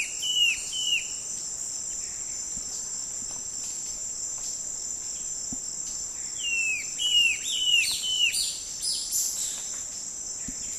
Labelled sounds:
Slate-colored Antbird (Myrmelastes schistaceus)
- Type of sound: song